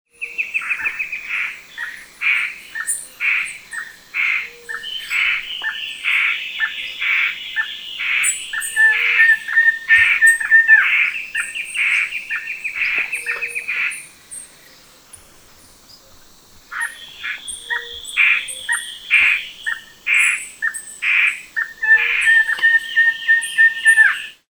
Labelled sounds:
Grey Antbird (Cercomacra cinerascens)
- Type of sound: song
- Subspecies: cinerascens
- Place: El Para, east of Archidona, Napo, Ecuador
- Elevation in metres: 750
- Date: 2011-01-24 11:40